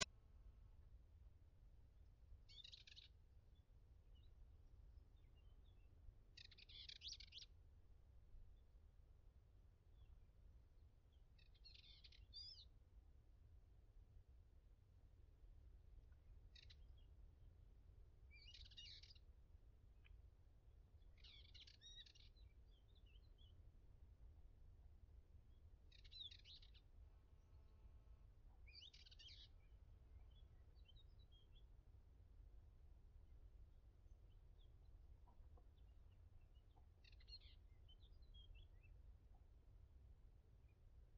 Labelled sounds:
Dartford Warbler (Curruca undata)
- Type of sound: song
- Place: Narbolia, Provincia di Oristano, Sardegna, Italy
- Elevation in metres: 10
- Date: 2016-07-04 12:30